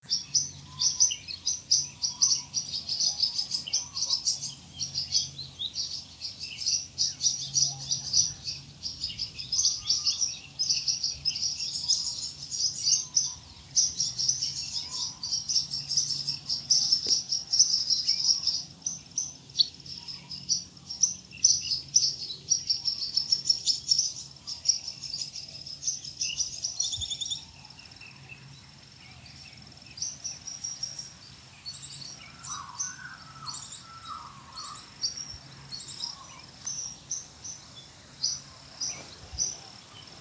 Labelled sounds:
Crimson Finch (Neochmia phaeton)
- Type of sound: call
- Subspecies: phaeton
- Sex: female, male
- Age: adult
- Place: Muirhead, City of Darwin, Northern Territory, Australia
- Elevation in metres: 20
- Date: 2022-03-14 17:40
- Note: calls from females in dispute; dispute was halted by male that flew in and made a different call (c.0:27)